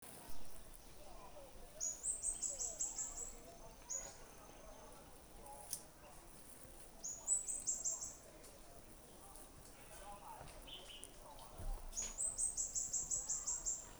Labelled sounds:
Plain Flowerpecker (Dicaeum minullum)
- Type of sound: song
- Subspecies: olivaceum
- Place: Xishuangbanna Dai Autonomous Prefecture, Yunnan, China
- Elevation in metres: 650
- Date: 2023-01-23 14:41